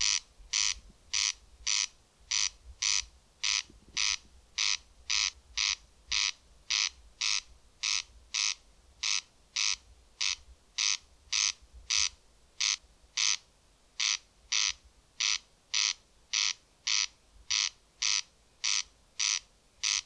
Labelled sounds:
Corn Crake (Crex crex)
- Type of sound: song